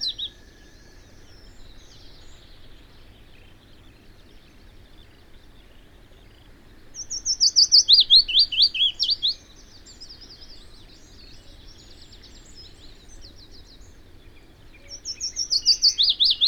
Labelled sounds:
Willow Warbler (Phylloscopus trochilus)
- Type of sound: song